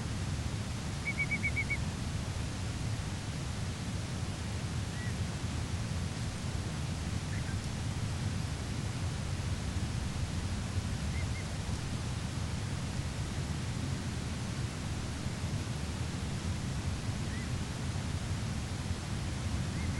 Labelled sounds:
Eurasian Whimbrel (Numenius phaeopus)
- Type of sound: nocturnal flight call